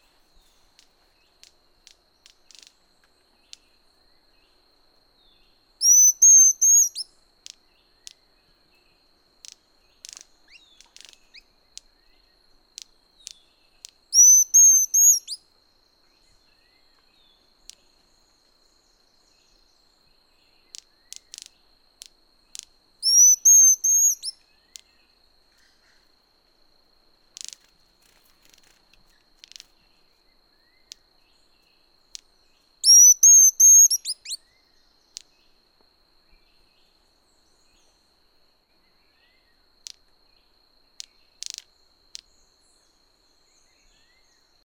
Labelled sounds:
Bronze-olive Pygmy Tyrant (Pseudotriccus pelzelni)
- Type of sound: song